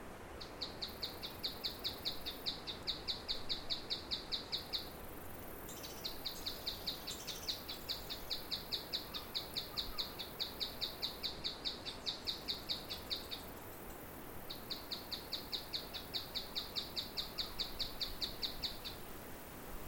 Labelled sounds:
Mouse-colored Tapaculo (Scytalopus speluncae)
- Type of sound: song
- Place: Serra dos Órgãos National Park - RJ, Brazil
- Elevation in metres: 1600
- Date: 2017-01-18 08:00